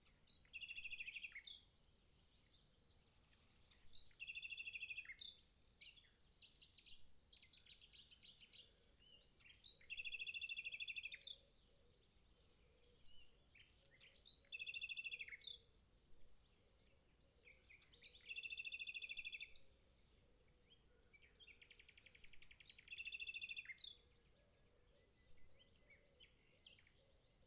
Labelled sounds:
Common Nightingale (Luscinia megarhynchos)
- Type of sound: song
- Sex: male
- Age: adult
- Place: Arrondissement de Béziers (near Portiragnes), Hérault, Occitanie, France
- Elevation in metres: 30
- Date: 2023-05-28 06:00